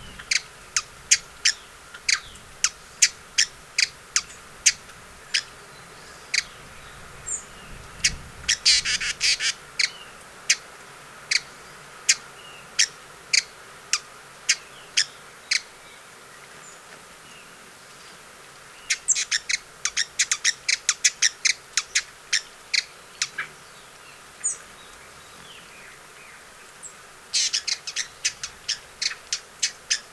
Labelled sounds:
Hooded Visorbearer (Augastes lumachella)
- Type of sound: canto